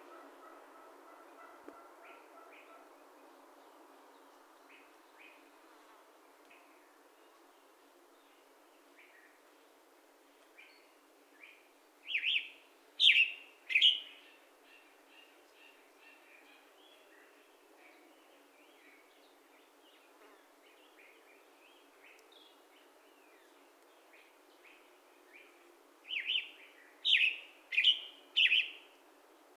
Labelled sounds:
Flame-colored Tanager (Piranga bidentata)
- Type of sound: song